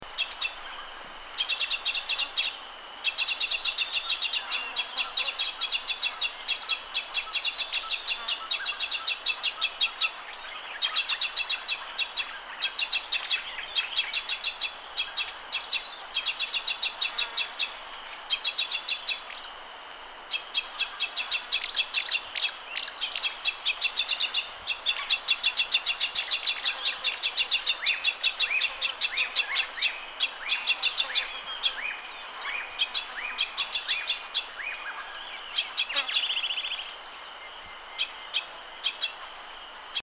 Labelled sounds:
Eastern Miombo Sunbird (Cinnyris manoensis)
- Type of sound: call
- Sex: male
- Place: Dzalamyama - s of lodge nr dambo, Central Region, Malawi
- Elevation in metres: 1200
- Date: 2015-11-26 17:05